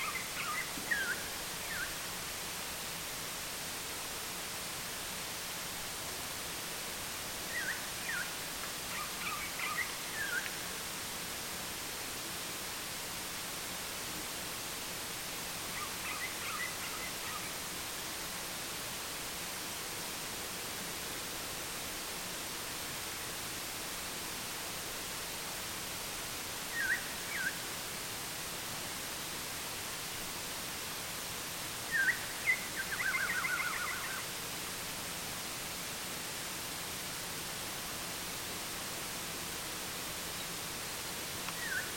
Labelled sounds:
Siberian Jay (Perisoreus infaustus)
- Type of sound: song